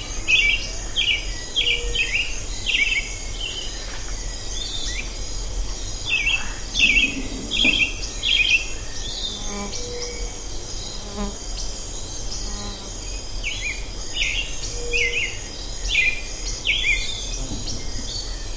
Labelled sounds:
Black-billed Thrush (Turdus ignobilis)
- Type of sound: song